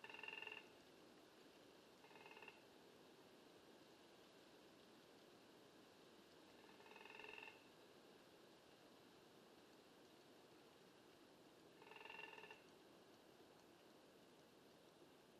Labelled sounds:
Arizona Woodpecker (Leuconotopicus arizonae)
- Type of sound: drumming